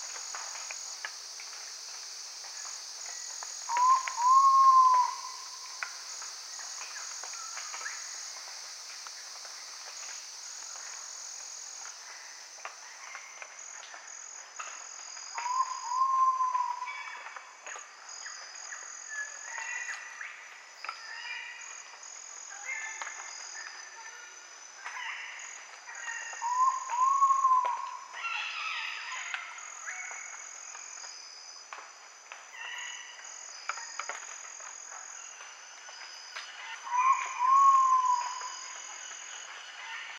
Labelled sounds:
Ivory-breasted Pitta (Pitta maxima)
- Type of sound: song